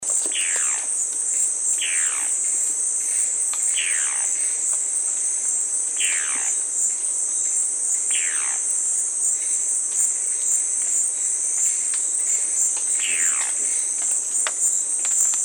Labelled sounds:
Reddish-winged Bare-eye (Phlegopsis erythroptera)
- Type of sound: call, song
- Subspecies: ustulata
- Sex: male
- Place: Tapauá, Amazonas, Brazil
- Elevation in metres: 40
- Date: 2012-08-08 11:00